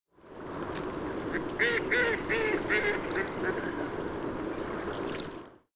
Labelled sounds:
Gadwall (Mareca strepera)
- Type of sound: call
- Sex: female
- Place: Réserve Naturelle Du Haut Geer (near Geer), Liège, Wallonie, Belgium
- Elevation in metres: 130
- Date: 2021-01-22 15:00